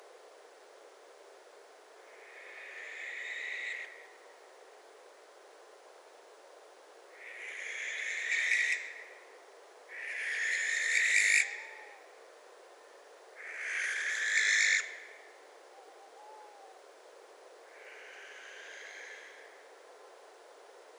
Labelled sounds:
Western Barn Owl (Tyto alba)
- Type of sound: flight call, nocturnal flight call
- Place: Arrondissement de Caen (near Feuguerolles-Bully), Calvados, Normandie, France
- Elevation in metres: 60
- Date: 2024-03-03 04:07